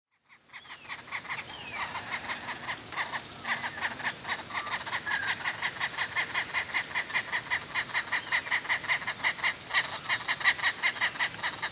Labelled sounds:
Arrow-marked Babbler (Turdoides jardineii)
- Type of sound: call
- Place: Manyeleti Game Reserve, South Africa
- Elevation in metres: 360
- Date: 2023-08-29 17:00